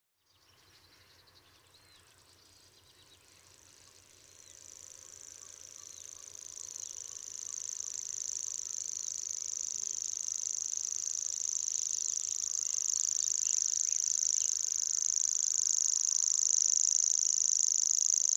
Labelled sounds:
Common Grasshopper Warbler (Locustella naevia)
- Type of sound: song
- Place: Hengstdijk, Hulst, Zeeland, Netherlands
- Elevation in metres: 0
- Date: 2019-05-18 07:35